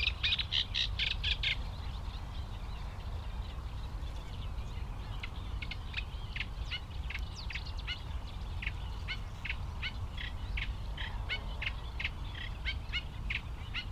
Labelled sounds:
Eurasian Reed Warbler (Acrocephalus scirpaceus)
- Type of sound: song